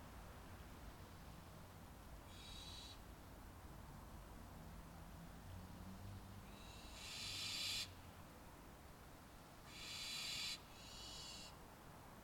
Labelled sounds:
Western Barn Owl (Tyto alba)